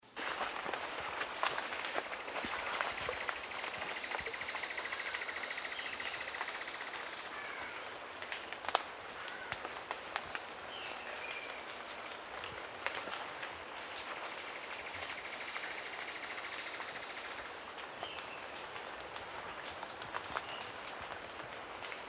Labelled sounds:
Alagoas Foliage-gleaner (Philydor novaesi)
- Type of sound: call, song
- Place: Serra do Quengo, Usina Frei Caneca, Jaqueira, Pernambuco, Brazil
- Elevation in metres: 750
- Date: 2003-10-03 07:00
- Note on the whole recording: DCB 458-7 cut 1